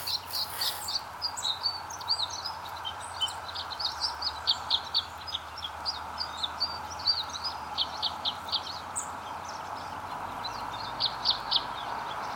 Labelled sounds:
Red Crossbill (Loxia curvirostra)
- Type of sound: call, song
- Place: Port Townsend, Jefferson County, Washington, United States
- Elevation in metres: 20
- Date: 2021-04-09 09:00